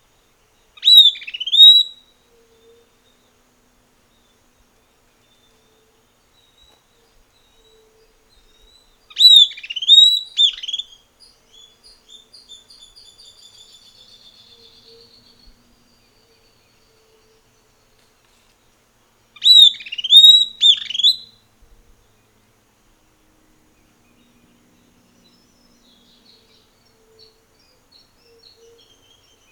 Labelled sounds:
Southern Antpipit (Corythopis delalandi)
- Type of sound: song